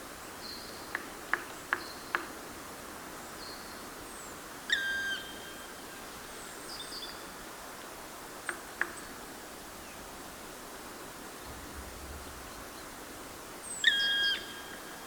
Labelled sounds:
Black Woodpecker (Dryocopus martius)